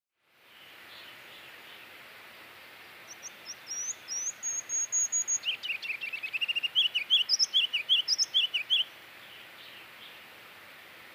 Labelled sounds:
Ruby-crowned Kinglet (Corthylio calendula)
- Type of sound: song
- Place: Grand Teton National Park, Lupine Meadows Trail, Teton County, Wyoming, United States
- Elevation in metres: 2100
- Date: 2015-06-02 10:29
- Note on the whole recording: high in pine tree near noisy rapid stream